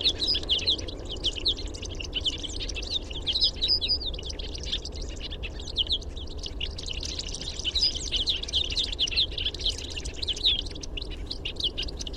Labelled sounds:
Elegant Euphonia (Chlorophonia elegantissima)
- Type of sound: song